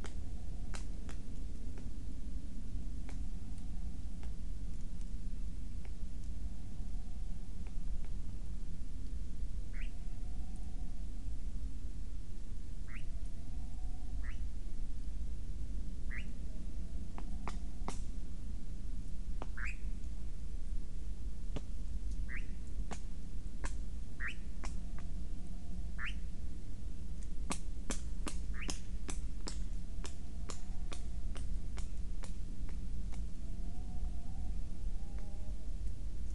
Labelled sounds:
European Nightjar (Caprimulgus europaeus)
- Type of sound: flight call